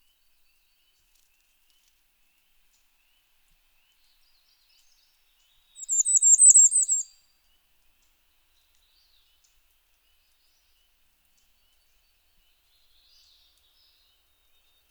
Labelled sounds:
Bay-breasted Warbler (Setophaga castanea)
- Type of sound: song